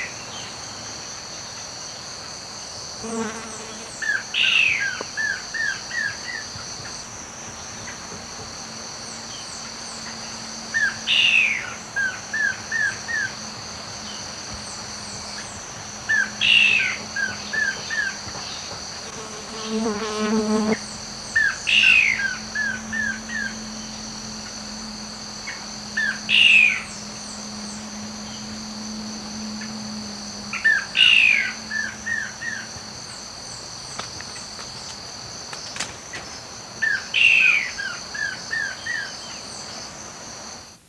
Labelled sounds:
Riparian Antbird (Cercomacroides fuscicauda)
- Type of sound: song